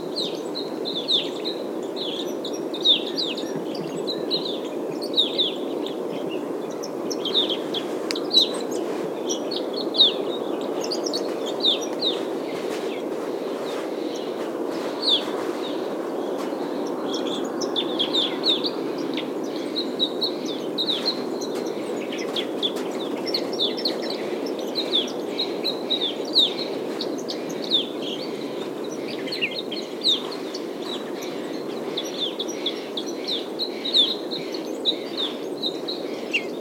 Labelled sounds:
Evening Grosbeak (Hesperiphona vespertina)
- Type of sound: call, flight call
- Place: Grassy Hollow, Angeles National Forest, Los Angeles County, California, United States
- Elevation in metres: 2200
- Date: 2020-01-25 08:11
- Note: Type 1 evening grosbeak flight calls, trills, and other vocalizations. Type 2 red crossbill songs are also audible. Habitat: open Jeffrey pine and white fir forest. Equipment: Sony PCM-M10, Sennheiser ME62, and a Telinga 22 inch parabola hand-held